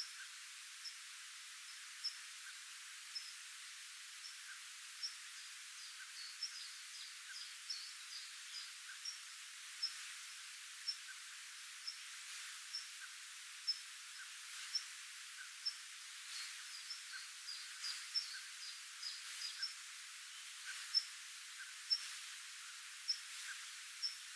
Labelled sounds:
Black Redstart (Phoenicurus ochruros)
- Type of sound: alarm call